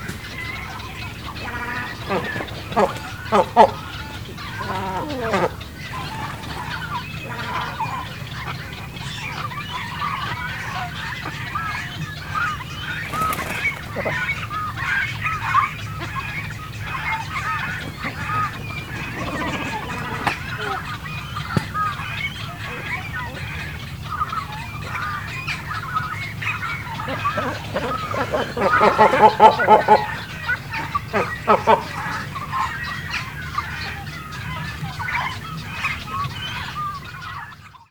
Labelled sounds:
Great Cormorant (Phalacrocorax carbo)